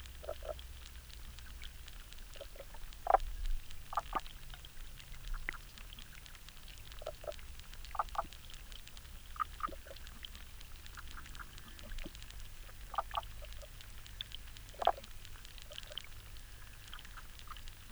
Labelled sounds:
Common Spadefoot (Pelobates fuscus)
- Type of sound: advertisement call